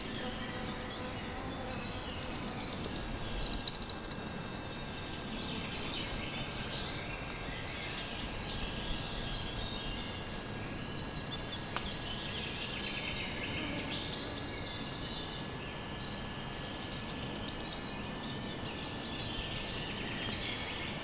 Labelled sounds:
Wood Warbler (Phylloscopus sibilatrix)
- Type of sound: song
- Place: Kalmthout, Antwerpen, Vlaanderen, Belgium
- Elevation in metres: 40
- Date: 2018-05-06 00:00